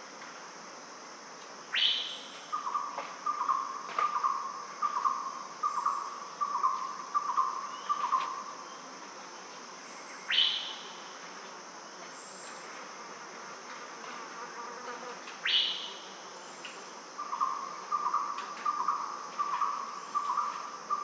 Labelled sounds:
Moustached Barbet (Psilopogon incognitus)
- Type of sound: song